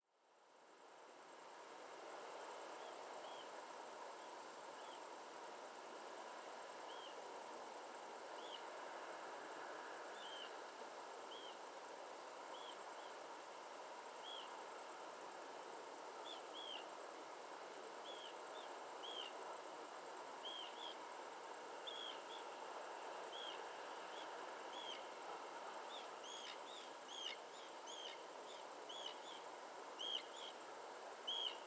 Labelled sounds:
Arctic Tern (Sterna paradisaea)
- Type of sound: nocturnal flight call
- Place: Landsort, Nynäshamn Municipality, Stockholms län, Sweden
- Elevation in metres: 10
- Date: 2022-08-28 21:30